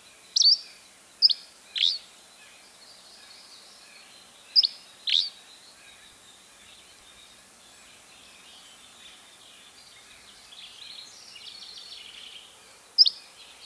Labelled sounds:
American Dusky Flycatcher (Empidonax oberholseri)
- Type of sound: song